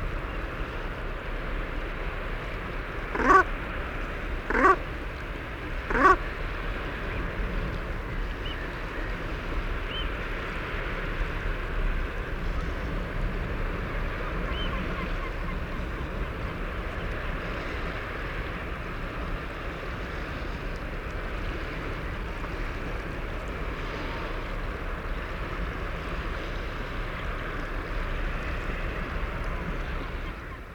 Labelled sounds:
Brant Goose (Branta bernicla)
- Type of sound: call